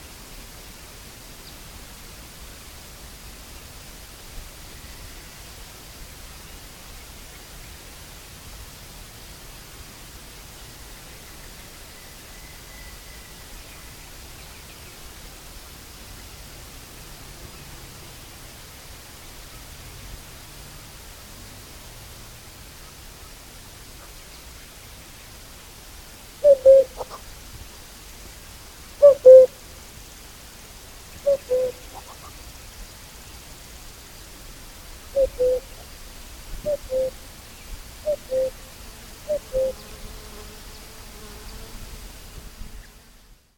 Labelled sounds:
Common Cuckoo (Cuculus canorus)
- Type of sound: song